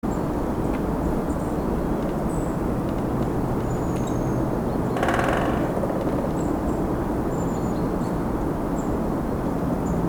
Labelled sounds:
Great Spotted Woodpecker (Dendrocopos major)
- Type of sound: drumming, duet, rare: duet
- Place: Cheboksary, gorod Cheboksary, Республика Чувашская - Чувашия, Russian Federation
- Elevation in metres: 190
- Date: 2014-03-25 09:00